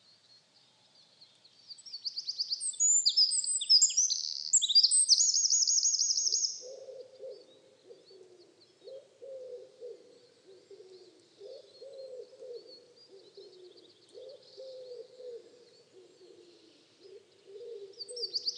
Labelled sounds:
Eurasian Wren (Troglodytes troglodytes)
- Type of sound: song